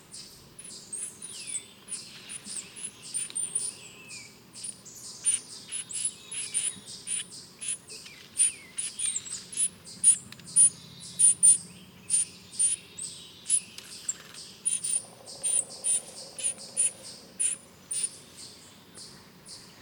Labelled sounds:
Tufted Titmouse (Baeolophus bicolor)
- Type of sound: call
- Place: Lancy Brook Wetlands Brookline / Mason, Hillsborough County, New Hampshire, United States
- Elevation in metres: 110
- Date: 2021-07-24 08:00